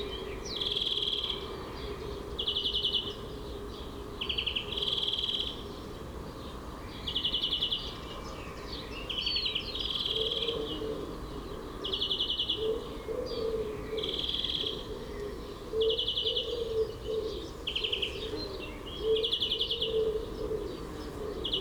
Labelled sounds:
European Greenfinch (Chloris chloris)
- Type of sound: song